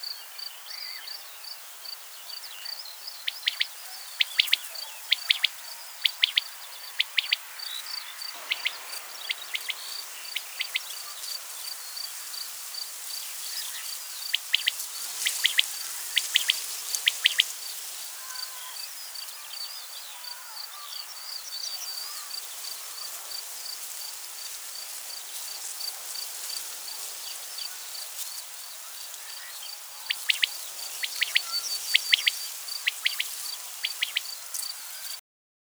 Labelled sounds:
Common Quail (Coturnix coturnix)
- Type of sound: song